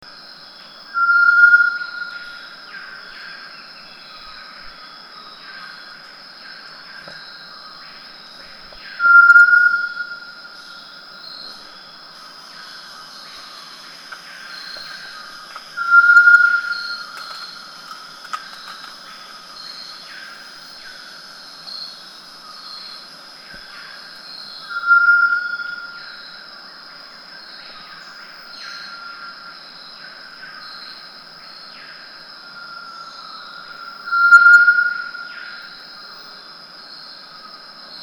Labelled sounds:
Solitary Tinamou (Tinamus solitarius)
- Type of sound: song
- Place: RPPN Estação Veracel, Porto Seguro, Bahia, Brazil
- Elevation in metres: 90
- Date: 2017-08-13 07:00
- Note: FCF2286 - Fonoteca Casa da Floresta